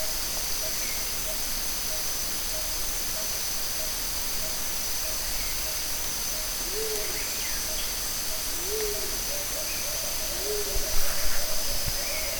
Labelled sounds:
Black-chinned Fruit Dove (Ptilinopus leclancheri)
- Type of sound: call